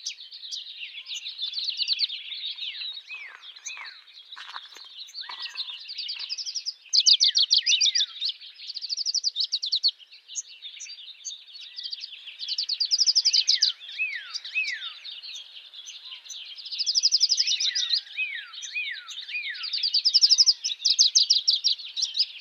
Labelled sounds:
Lucy's Warbler (Leiothlypis luciae)